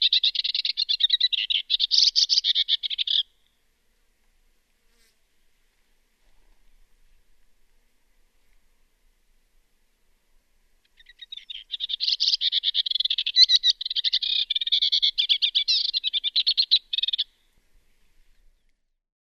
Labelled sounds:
Sykes's Warbler (Iduna rama)
- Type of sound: song